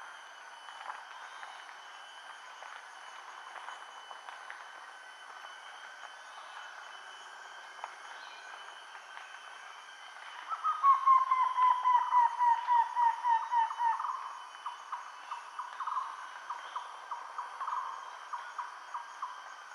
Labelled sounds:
Diard's Trogon (Harpactes diardii)
- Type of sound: song